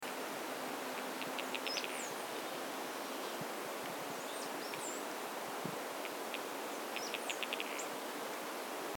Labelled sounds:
Red-crested Cotinga (Ampelion rubrocristatus)
- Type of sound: song
- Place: Concepcion, Junín, Peru
- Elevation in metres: 3300
- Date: 2013-10-05 06:55
- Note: High up in Mantaro Valley. Interval shorter. Highpass 250Hz, volume up